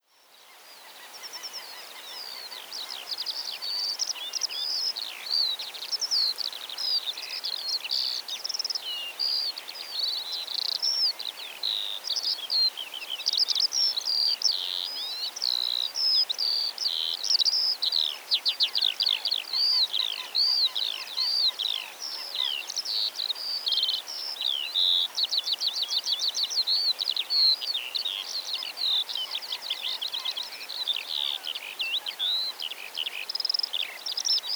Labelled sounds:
Eurasian Skylark (Alauda arvensis)
- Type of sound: song
- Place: Vahtrepa, Hiiumaa vald, Hiiu maakond, Estonia
- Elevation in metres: 10
- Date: 2020-05-12 09:00